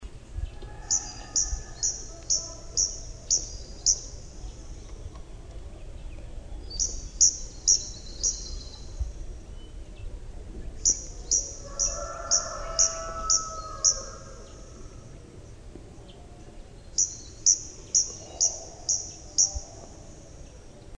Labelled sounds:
Sparkling Violetear (Colibri coruscans)
- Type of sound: song
- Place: Sama, Corqui, Tarija, Bolivia
- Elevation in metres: 3300
- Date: 2005-02-02 6:29